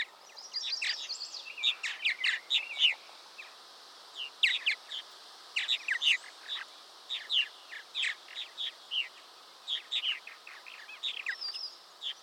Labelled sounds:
Purple Martin (Progne subis)